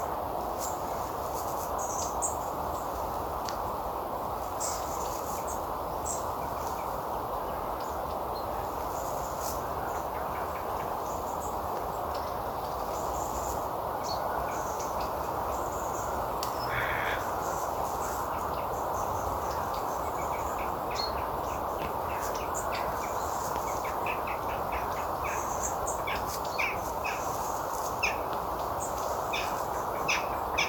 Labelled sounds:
Long-tailed Tit (Aegithalos caudatus)
- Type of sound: call